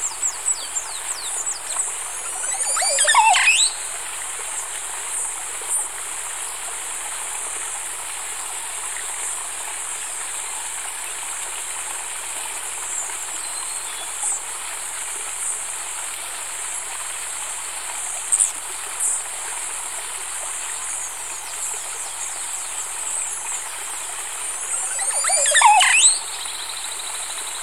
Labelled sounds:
Montezuma Oropendola (Psarocolius montezuma)
- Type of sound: call